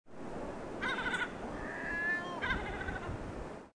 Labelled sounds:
Yellow-legged Gull (Larus michahellis)
- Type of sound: song
- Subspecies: atlantis
- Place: Montaña Clara, Lanzarote, Las Palmas, Canary Islands, Spain
- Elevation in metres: 200
- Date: 2020-02-04 05:00